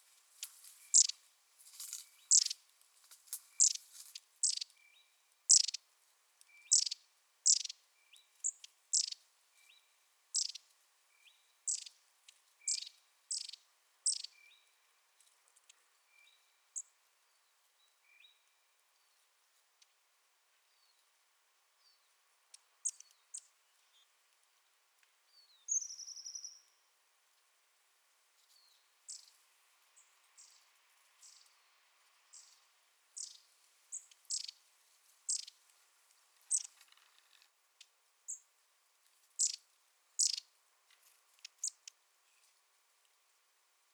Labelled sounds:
Long-tailed Tit (Aegithalos caudatus)